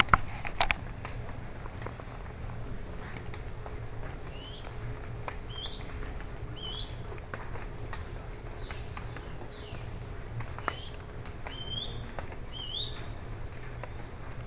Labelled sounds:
Grey-crowned Flatbill (Tolmomyias poliocephalus)
- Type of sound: song
- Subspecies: poliocephalus
- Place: Napo: "Yachana Lodge", Ecuador
- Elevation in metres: 350
- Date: 2016-04-24 07:00
- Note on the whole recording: This is the NEW Yachana Lodge which is on the North bank of the Napo about 3km East or downstream